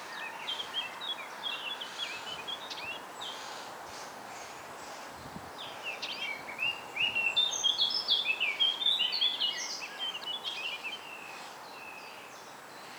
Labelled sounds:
Eurasian Blackcap (Sylvia atricapilla)
- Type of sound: song